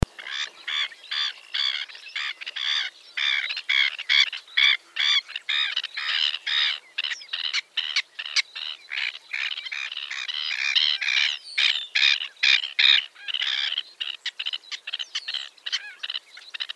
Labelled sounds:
Black-necked Stilt (Himantopus mexicanus)
- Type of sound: alarm call, call
- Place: Belzoni, Humphreys County, Mississippi, United States
- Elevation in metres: 30
- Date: 2016-05-11 15:00
- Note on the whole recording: Natural sound. Several agitated stilts vocalizing in the area upon our approach along the pond levee. The pond was ~5 acres with <6 inches of water and with a grassy island in the middle as tall as the levee. The focal individual was performing a broken wing display while vocalizing from the shallow water near the middle of the pond. Converted catfish farm. Most ponds with some early succession vegetation. Some with shallow water good for shorebirds. Edited in Adobe Audition. Butterworth high-pass filter, order 3, cutoff frequency 800 Hz Fostex FR-2 digital recorder with Sennheiser microphone and Telinga pro 22" parabolic reflector